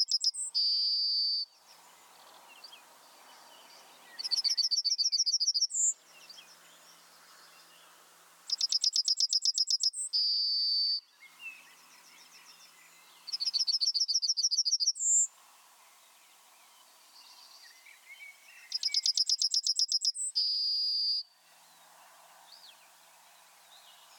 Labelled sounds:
Yellowhammer (Emberiza citrinella)
- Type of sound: song